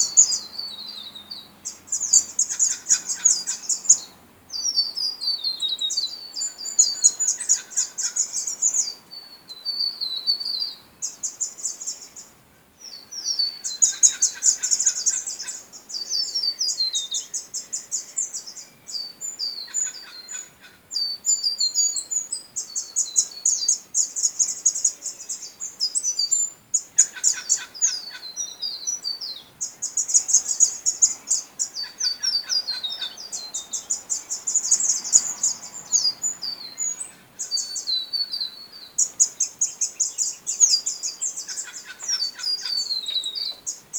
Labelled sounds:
Scarlet Myzomela (Myzomela sanguinolenta)